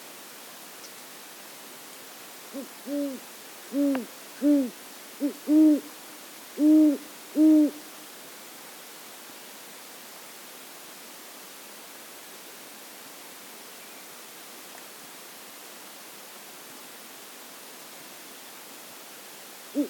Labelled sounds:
Great Horned Owl (Bubo virginianus)
- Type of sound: song
- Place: Glendora Ridge Motorway, San Gabriel Mountains, Los Angeles County, California, United States
- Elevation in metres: 750
- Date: 2020-04-18 20:32